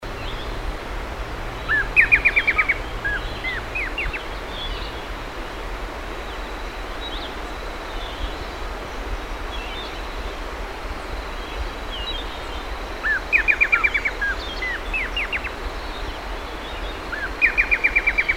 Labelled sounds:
Blackish Antbird (Cercomacroides nigrescens)
- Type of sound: duet, song
- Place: Morona-Santiago: 4.4 km E Chiguinda, Ecuador
- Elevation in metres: 1800
- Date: 2022-02-23 06:30